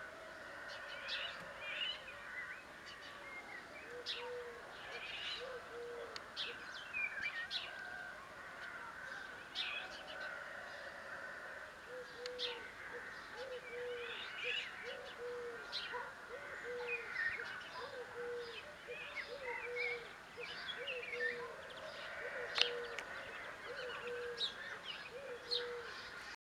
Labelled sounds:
Eurasian Golden Oriole (Oriolus oriolus)